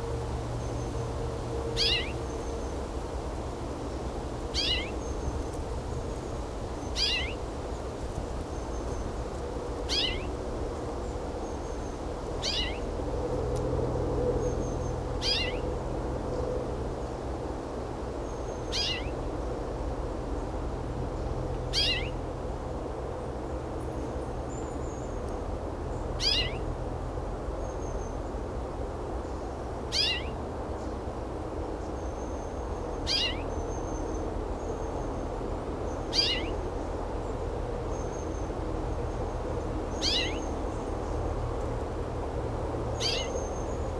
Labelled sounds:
Common Rosefinch (Carpodacus erythrinus)
- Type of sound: alarm call